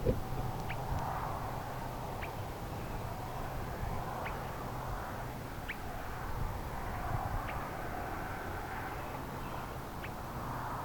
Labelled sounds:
Swainson's Thrush (Catharus ustulatus)
- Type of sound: call, flight call
- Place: Cut Bank, Glacier County, Montana, United States
- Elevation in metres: 1100
- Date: 2016-05-20 13:37